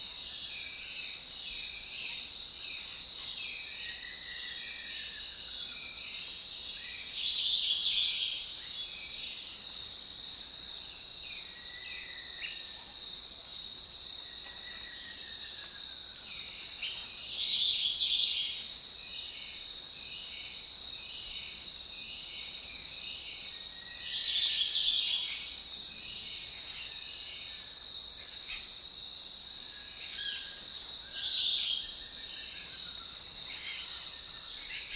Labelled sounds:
Montane Woodcreeper (Lepidocolaptes lacrymiger)
- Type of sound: song